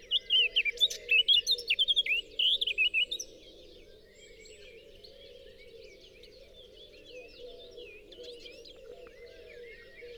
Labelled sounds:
Eurasian Blackcap (Sylvia atricapilla)
- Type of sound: song